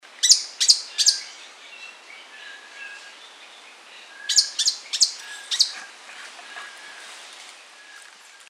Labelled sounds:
Bernier's Vanga (Oriolia bernieri)
- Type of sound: call
- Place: Masoala National Park, Madagascar
- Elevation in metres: 20
- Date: 2010-11-18 15:54
- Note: There was pair moving with a mixed species flock. I think this was the male